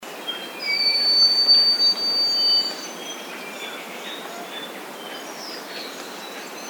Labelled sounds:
Black-throated Robin (Plesiodryas albonotata)
- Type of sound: song?
- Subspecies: griseiventris
- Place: Tari Valley, Southern Highlands Province, Papua New Guinea
- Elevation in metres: 2660
- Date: 2007-06-28 06:51